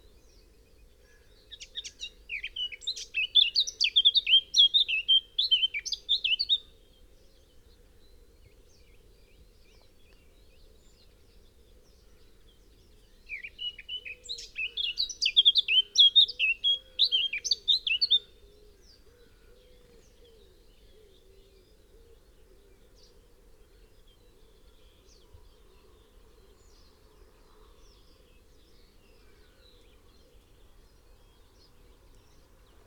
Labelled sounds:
Eurasian Blackcap (Sylvia atricapilla)
- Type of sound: song
- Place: Ryedale District (near Helperthorpe), North Yorkshire, England, United Kingdom
- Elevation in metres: 80
- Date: 2015-07-05 05:20